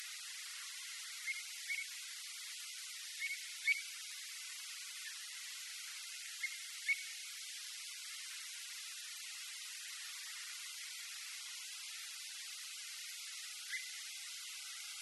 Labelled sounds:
Pied Avocet (Recurvirostra avosetta)
- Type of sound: nocturnal flight call
- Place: Bremerhaven, Bremen, Germany
- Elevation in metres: 10
- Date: 2021-06-03 01:00